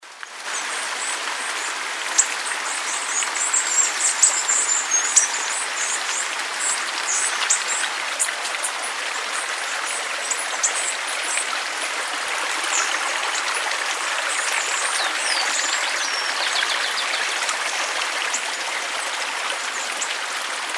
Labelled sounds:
Grey-hooded Bush Tanager (Cnemoscopus rubrirostris)
- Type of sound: call
- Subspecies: rubrirostris
- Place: Huancabamba, Piura, Peru
- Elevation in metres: 2500
- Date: 2014-06-11 08:00
- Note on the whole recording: The loudest 'spit' note is the Cnemoscopus. This was part of a mixed flock of birds moving through lower temperate second growth along road. The Cnemoscopus wagged their tails noticeably (like a Palm Warbler), and were mostly 2-4m up. Light rain